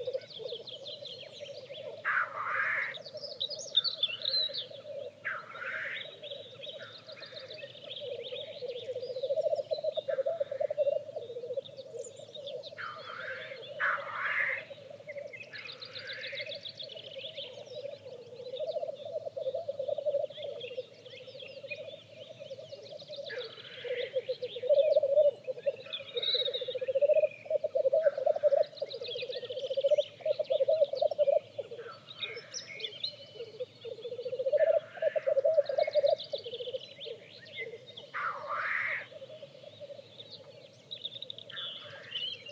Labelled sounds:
Black Grouse (Lyrurus tetrix)
- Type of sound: song